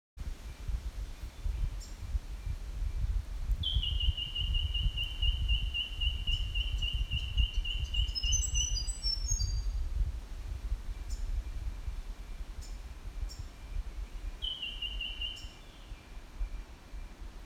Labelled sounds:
White-throated Treecreeper (Cormobates leucophaea)
- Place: Paluma, Townsville City, Queensland, Australia
- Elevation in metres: 900
- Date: 2022-09-14 07:30